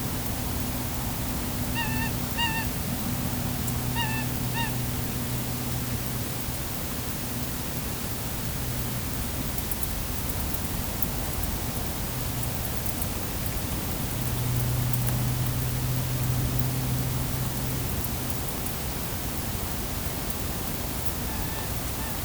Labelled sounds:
Eurasian Coot (Fulica atra)
- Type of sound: flight call, nocturnal flight call
- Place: Parc de Saint-Cloud (near Saint-Cloud), Hauts-de-Seine, Île-de-France, France
- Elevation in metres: 130
- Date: 2019-08-10 00:00